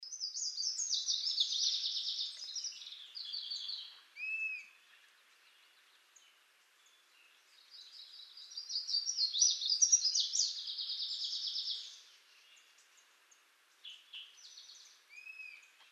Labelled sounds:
Red-faced Warbler (Cardellina rubrifrons)
- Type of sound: song
- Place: South Fork Cave Creek Canyon, Chiricahua Mountains, Cochise County, Arizona, United States
- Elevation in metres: 1600
- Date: 2016-05-19 07:50